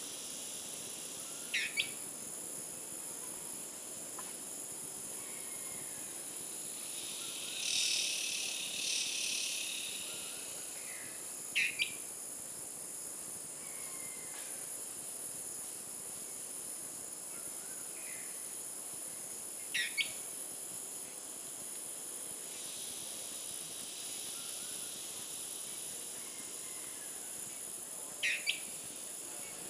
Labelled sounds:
Dwarf Tyrant-Manakin (Tyranneutes stolzmanni)
- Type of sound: song
- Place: Manacapuru, Amazonas, Brazil
- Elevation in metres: 40
- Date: 2019-08-12 16:30